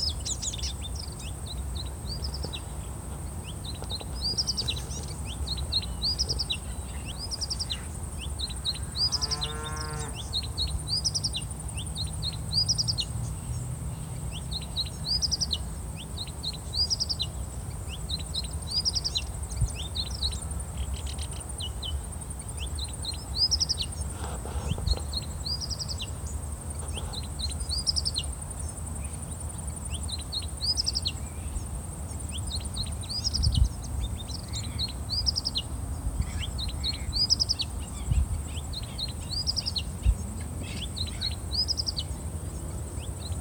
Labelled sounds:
Striated Fieldwren (Calamanthus fuliginosus)
- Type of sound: song